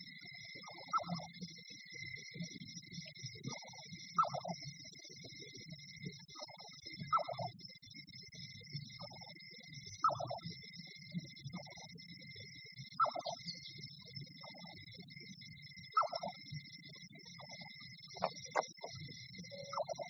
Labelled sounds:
Jerdon's Nightjar (Caprimulgus atripennis)
- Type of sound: aberrant, call, song
- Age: adult
- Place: Medinipur Sadar (near Chaksrinath), West Medinipur, West Bengal, India
- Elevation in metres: 60
- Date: 2019-12-11 17:34